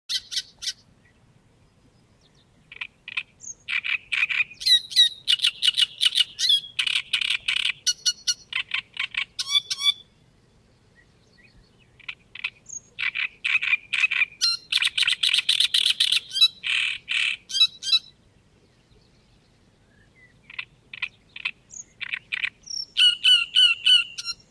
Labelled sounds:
Great Reed Warbler (Acrocephalus arundinaceus)
- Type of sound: song
- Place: Oder-Spree (near Spreenhagen), Brandenburg, Germany
- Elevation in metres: 40
- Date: 2019-06-30 04:24